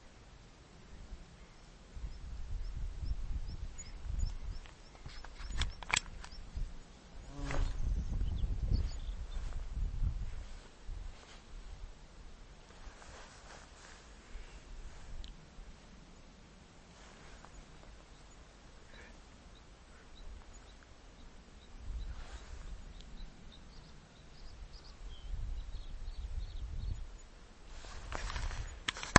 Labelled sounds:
Bluethroat (Luscinia svecica)
- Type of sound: song
- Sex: male
- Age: adult
- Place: Gmina Zator (near Rudze), Powiat oświęcimski, Małopolskie, Poland
- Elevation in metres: 220
- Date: 2021-04-25 11:00
- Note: singing from reeds